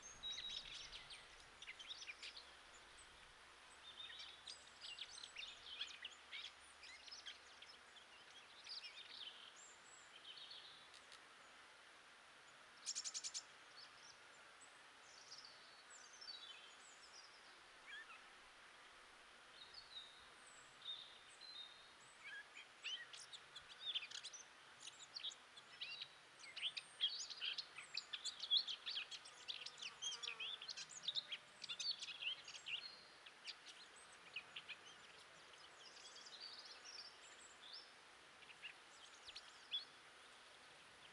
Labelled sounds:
Eurasian Blackcap (Sylvia atricapilla)
- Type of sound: song